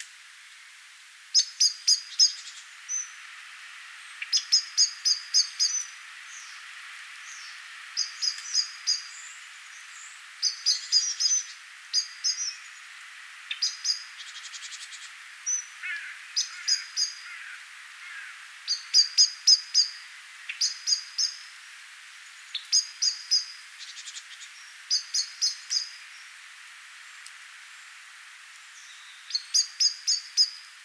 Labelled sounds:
Common Blackbird (Turdus merula)